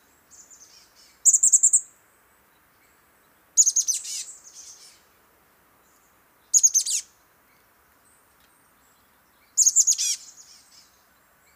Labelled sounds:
Chestnut-backed Chickadee (Poecile rufescens)
- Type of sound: call